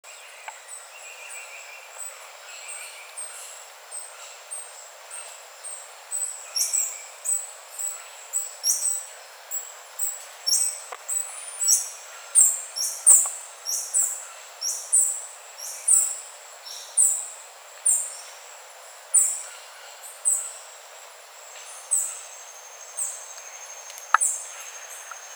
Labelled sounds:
Long-tailed Hermit (Phaethornis superciliosus)
- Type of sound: call
- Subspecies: muelleri
- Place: Portel, Portel, Pará, Brazil
- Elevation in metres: 10
- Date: 2015-12-02 08:00